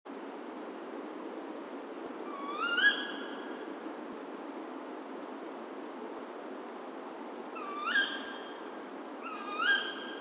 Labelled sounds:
Tawny Owl (Strix aluco)
- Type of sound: call
- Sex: female, male
- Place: Siebentischwald, Augsburg, Bavarian Swabia, Bavaria, Germany
- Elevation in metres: 500
- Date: 2014-09-03 22:00